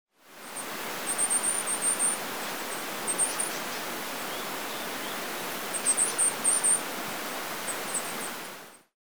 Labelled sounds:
Flamecrest (Regulus goodfellowi)
- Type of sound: song
- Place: Yushan National Park, Taiwan
- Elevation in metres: 3600
- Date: 2009-06-30 06:07